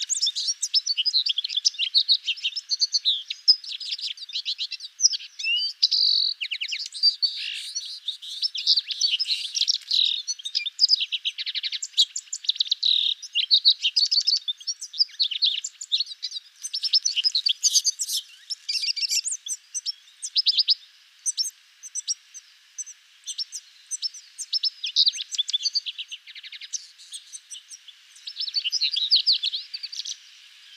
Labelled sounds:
Lawrence's Goldfinch (Spinus lawrencei)